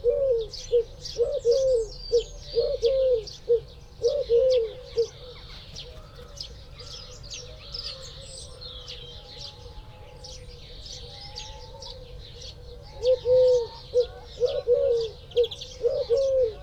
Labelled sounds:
Eurasian Collared Dove (Streptopelia decaocto)